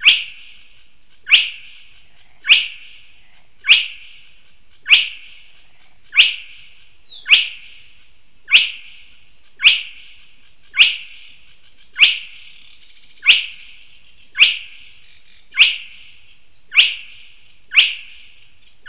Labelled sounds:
Spotted Crake (Porzana porzana)
- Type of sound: song